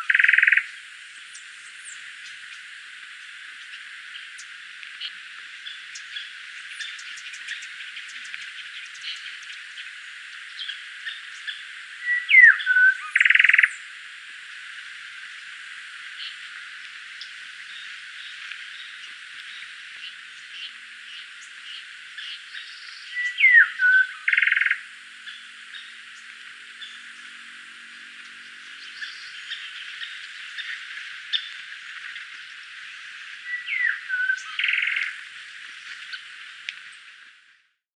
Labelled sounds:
Black-throated Wren (Pheugopedius atrogularis)
- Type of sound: song